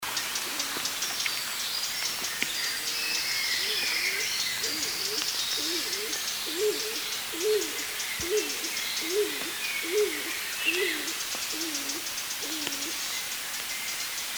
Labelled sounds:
Stock Dove (Columba oenas)
- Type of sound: song
- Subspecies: oenas
- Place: Hallands Väderö, Sweden
- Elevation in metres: 15
- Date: 2016-05-20 14:05